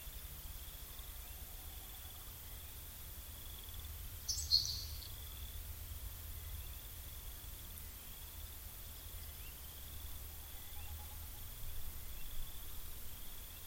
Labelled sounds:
Nelson's Sparrow (Ammospiza nelsoni)
- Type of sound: song